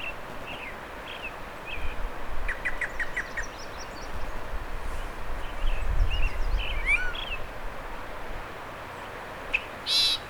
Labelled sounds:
Yellow-breasted Chat (Icteria virens)
- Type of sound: song